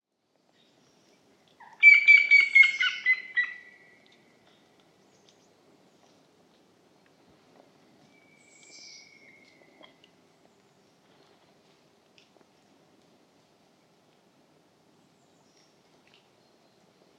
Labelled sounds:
Grey-headed Woodpecker (Picus canus)
- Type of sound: song
- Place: Baggböle, Umeå, Västerbottens län, Sweden
- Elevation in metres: 10
- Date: 2024-03-03 08:00